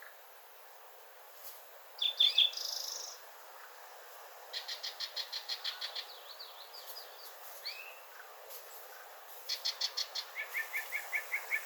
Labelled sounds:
Yellow-breasted Chat (Icteria virens)
- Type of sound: song
- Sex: male
- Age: adult
- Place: Corrales, Sandoval County, New Mexico, United States
- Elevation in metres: 1500
- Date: 2020-04-25 14:00
- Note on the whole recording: Recorded on Samsung Galaxy S8+ cell phone, then introduced into Audacity. High-pass filter @ 500Hz, some amplification. Individual calling from thicket of Foresteria Neomexicana in cottonwood bosque. Spotted Towhee and Yellow-rumped Warbler in background. FOS, slightly early perhaps, but there nonetheless, as birds often are. Three-part phrasing but not particularly ambitious: just learning or just warming up?